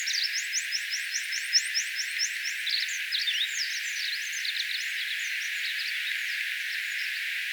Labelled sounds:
Olive-backed Pipit (Anthus hodgsoni)
- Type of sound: song
- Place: Baikal Ringing Station, Tankhoy, Irkutsk, Russian Federation
- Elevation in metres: 440
- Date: 2018-05-22 07:01